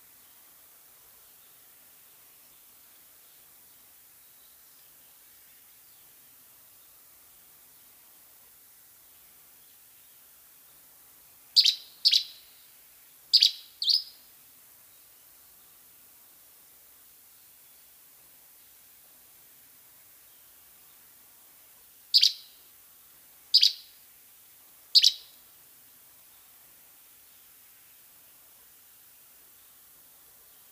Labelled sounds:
American Grey Flycatcher (Empidonax wrightii)
- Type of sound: song